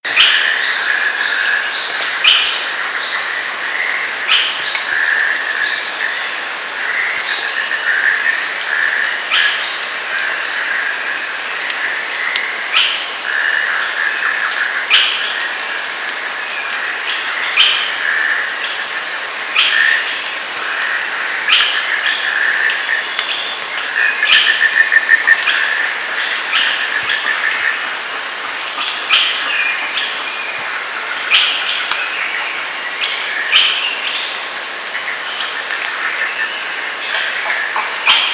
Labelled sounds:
African Goshawk (Accipiter tachiro)
- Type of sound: call
- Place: Nyumbanitu, Udzungwa Mts, Iringa Region, Tanzania
- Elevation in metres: 1720
- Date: 1992-03-22 06:20
- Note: Two individuals can be heard - and a faint call of a three hyrax (mammal) too